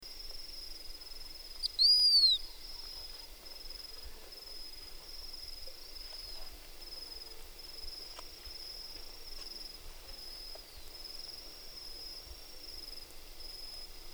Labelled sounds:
White-tailed Nightjar (Hydropsalis cayennensis)
- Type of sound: song
- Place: Rio Kukenan camp on the way to Cerro Roraima, Bolivar, Venezuela
- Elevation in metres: 1500
- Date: 2017-02-01 19:30